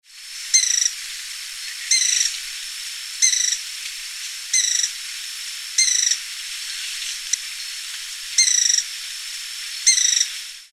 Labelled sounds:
Brazilian Ruby (Clytolaema rubricauda)
- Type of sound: song
- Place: PN Itatiaia-Hotel Simon, Rio de Janeiro, Brazil
- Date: 2004-02-24